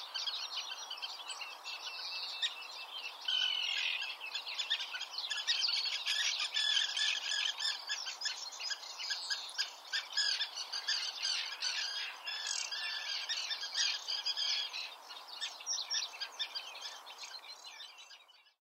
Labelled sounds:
Common Tern (Sterna hirundo)